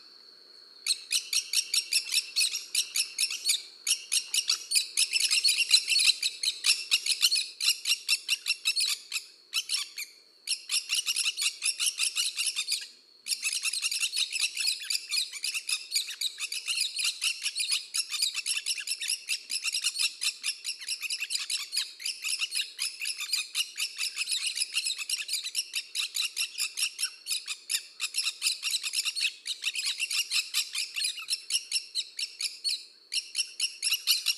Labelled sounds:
Green-cheeked Parakeet (Pyrrhura molinae)
- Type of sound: call, song, subsong
- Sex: female, male
- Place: Sacramento, on road La Paz - Coroico (La Paz), Bolivia
- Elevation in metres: 2200
- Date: 2023-12-23 06:56
- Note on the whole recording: group of 8 birds